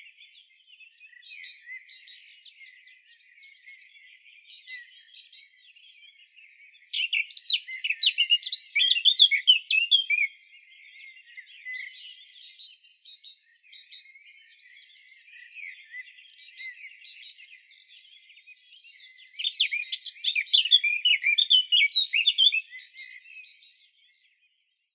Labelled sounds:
Eurasian Blackcap (Sylvia atricapilla)
- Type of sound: song